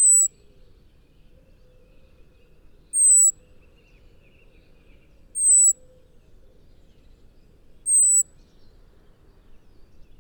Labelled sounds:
Song Thrush (Turdus philomelos)